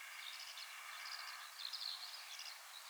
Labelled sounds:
Eurasian Skylark (Alauda arvensis)
- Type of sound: flight call
- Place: Hov, Uppsala, Uppsala län, Sweden
- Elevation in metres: 30
- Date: 2024-03-02 10:14